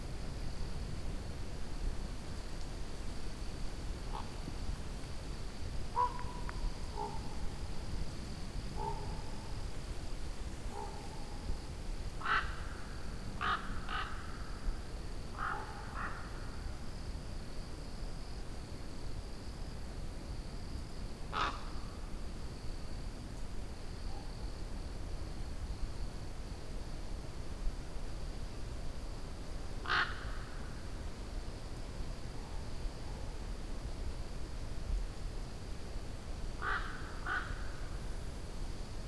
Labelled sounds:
Northern Raven (Corvus corax)
- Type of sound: call